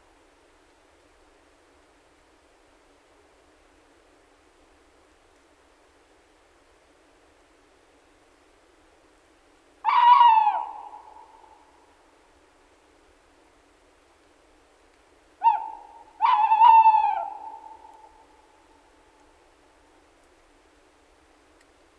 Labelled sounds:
Tawny Owl (Strix aluco)
- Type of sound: song